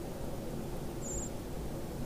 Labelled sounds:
Short-toed Treecreeper (Certhia brachydactyla)
- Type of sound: call
- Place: Tønder, Tønder Municipality, Region of Southern Denmark, Denmark
- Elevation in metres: 0
- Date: 2022-08-06 05:11